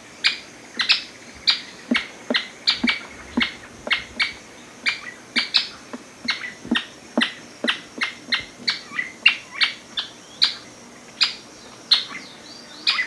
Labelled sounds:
Straight-billed Woodcreeper (Dendroplex picus)
- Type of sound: call